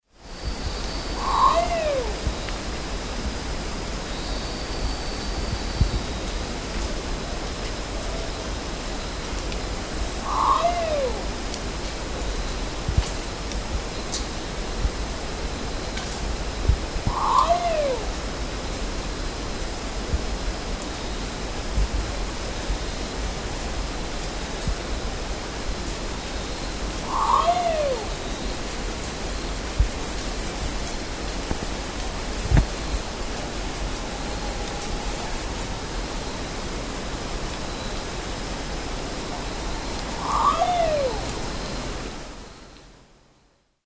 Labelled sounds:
Long-tailed Potoo (Nyctibius aethereus)
- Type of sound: song
- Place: Alta Floresta, MT, Brazil
- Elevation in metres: 280
- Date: 2006-06-21
- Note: Calling from a snag about 6m above the ground